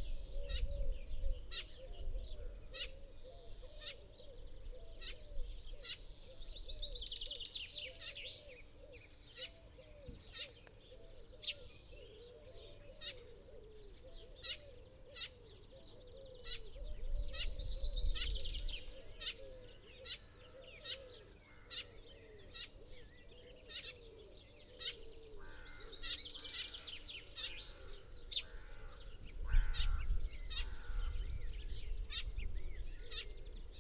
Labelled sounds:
Eurasian Tree Sparrow (Passer montanus)
- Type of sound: call